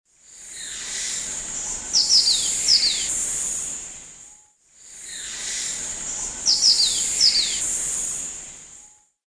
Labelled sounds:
Grey Elaenia (Myiopagis caniceps)
- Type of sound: call
- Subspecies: cinerea
- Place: Sucumbíos: 'Sacha Lodge', n bank Río Napo, Ecuador
- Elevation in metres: 220